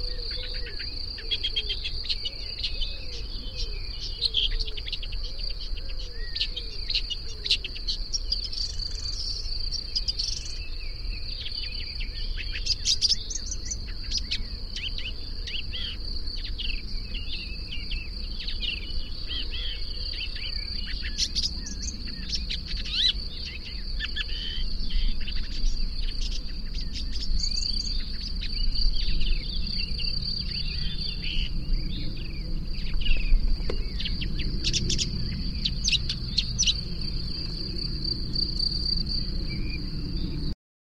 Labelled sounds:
Red-backed Shrike (Lanius collurio)
- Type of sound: song